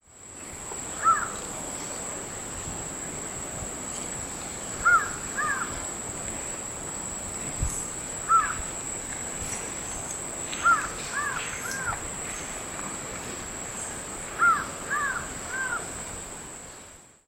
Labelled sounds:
Northern Slaty Antshrike (Thamnophilus punctatus)
- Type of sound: call
- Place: Rio Grande forest reserve, Bolívar, Venezuela
- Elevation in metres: 160
- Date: 2009-01-15 00:00